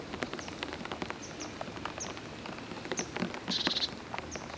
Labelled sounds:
Grey Wagtail (Motacilla cinerea)
- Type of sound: flight call
- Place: Marly-le-Roi, Yvelines, Île-de-France, France
- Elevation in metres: 130
- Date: 2018-03-17 09:00